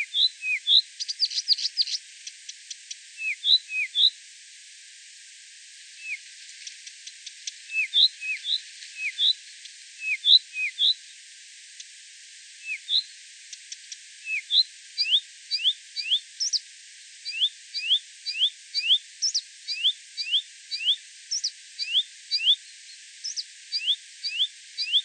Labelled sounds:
Blyth's Reed Warbler (Acrocephalus dumetorum)